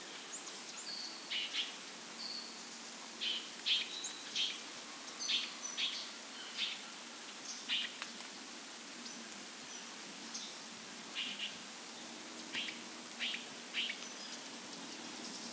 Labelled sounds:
Bewick's Wren (Thryomanes bewickii)
- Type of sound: call
- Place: Bill Williams River NWR, Mohave County, Arizona, United States
- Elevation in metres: 150
- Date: 2015-01-13 10:15
- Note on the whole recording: High pass filter ran and amplified. Nice cottonwood-willow riparian with some tamarisk understory. Also an unknown "Solitary" Vireo at 1:03. Song Sparrow in background is same as XC283600 and XC283601